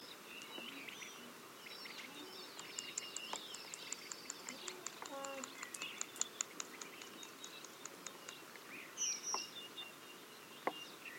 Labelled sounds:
Wing-snapping Cisticola (Cisticola ayresii)
- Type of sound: flight call, song
- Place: Igumbilo Ranch, Makete, Njombe, Mbeya Region, Tanzania
- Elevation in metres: 2600
- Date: 2018-12-26 06:30